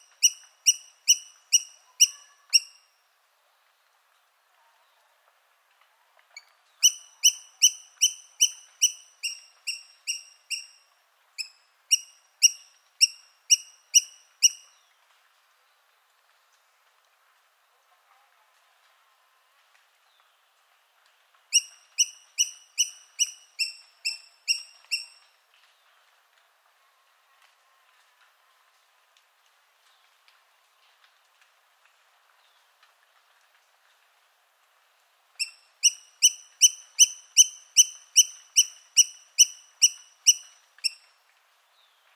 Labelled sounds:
Frances's Sparrowhawk (Accipiter francesiae)
- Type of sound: call